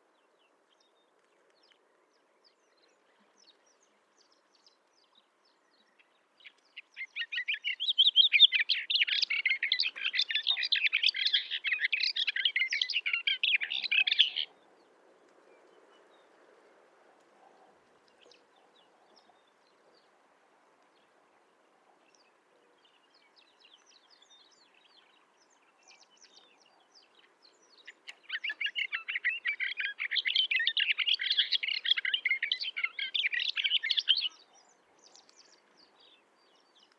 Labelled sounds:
Booted Warbler (Iduna caligata)
- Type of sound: song